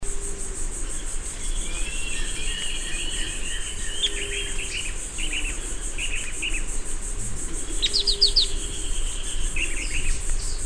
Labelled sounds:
Streak-capped Antwren (Terenura maculata)
- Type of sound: call
- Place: Intervales State Park. Carmo road, Brazil
- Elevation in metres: 900
- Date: 2003-10-08 09:30